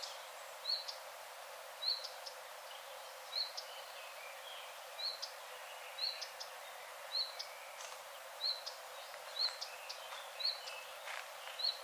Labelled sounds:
Common Redstart (Phoenicurus phoenicurus)
- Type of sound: call